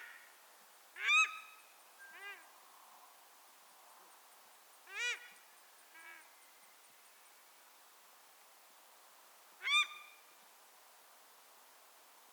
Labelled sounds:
Paradise Shelduck (Tadorna variegata)
- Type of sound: call